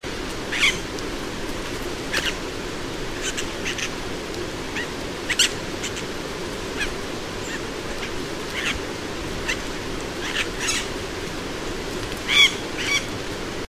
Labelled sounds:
Austral Parakeet (Enicognathus ferrugineus)
- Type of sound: call
- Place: Parque Alerce Andino, Chile
- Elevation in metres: 130
- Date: 2006-02-04
- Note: feeding group of about 20 birds, in a tree